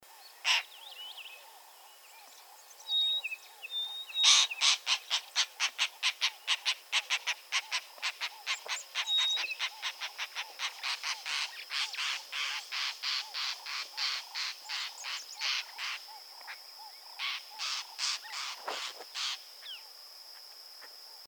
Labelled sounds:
Lilac-breasted Roller (Coracias caudatus)
- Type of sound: call
- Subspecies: lorti
- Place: Shaba National Reserve, Kenya
- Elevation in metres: 800
- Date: 2018-11-15 07:07